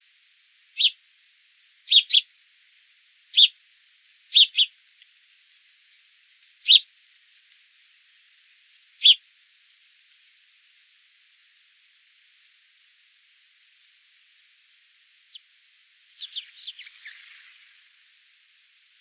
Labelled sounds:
House Sparrow (Passer domesticus)
- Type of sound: call, flight call
- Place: Michelbouch, Luxembourg
- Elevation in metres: 360
- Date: 2013-08-29 16:00
- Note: bird perched on a tree near a corn field